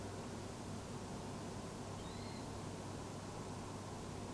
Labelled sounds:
Little Grebe (Tachybaptus ruficollis)
- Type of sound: nocturnal flight call
- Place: Moeskroen, Henegouwen, Waals Gewest, Belgium
- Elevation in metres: 30
- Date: 2020-06-19 02:40